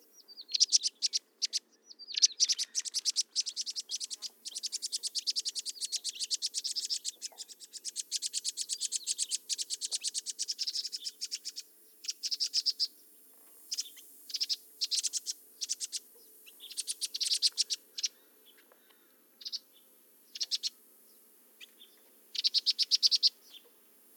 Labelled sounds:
Vinous-throated Parrotbill (Sinosuthora webbiana)
- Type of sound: call
- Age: adult
- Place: Tai Mo Shan, Hong Kong, China
- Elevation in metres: 800
- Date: 2021-05-13 09:30
- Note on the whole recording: Dwarf bamboo in shrub/grass mix. Ssp uncertain. Normalised, 10dB NR, 12dB HP 500Hz